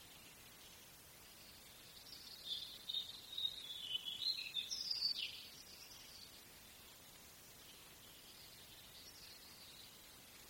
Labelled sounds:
Lesser Shortwing (Brachypteryx leucophris)
- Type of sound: song